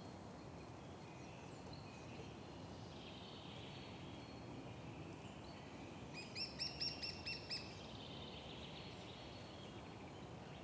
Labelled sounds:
Lesser Spotted Woodpecker (Dryobates minor)
- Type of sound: song